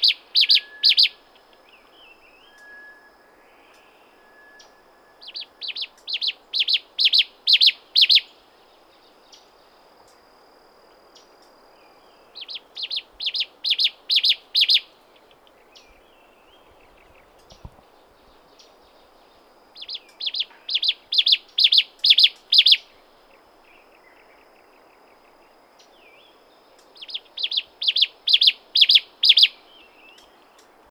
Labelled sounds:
Evergreen Forest Warbler (Bradypterus lopezi)
- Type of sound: song